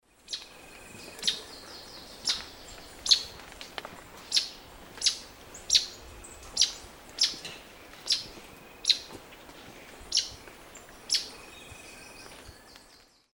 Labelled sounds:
Rufous Wren (Cinnycerthia unirufa)
- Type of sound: call
- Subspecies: unibrunnea
- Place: Napo: upper Cordillera de los Huacamayos, Ecuador
- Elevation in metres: 2200